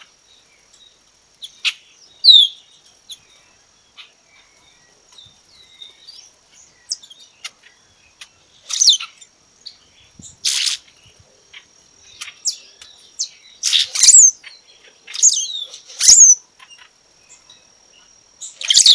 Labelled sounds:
Screaming Cowbird (Molothrus rufoaxillaris)